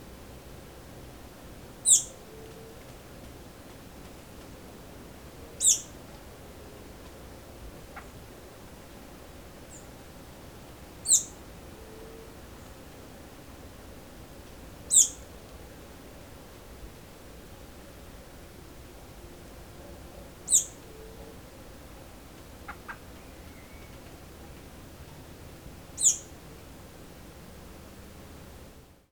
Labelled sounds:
Rufous-bellied Thrush (Turdus rufiventris)
- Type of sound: call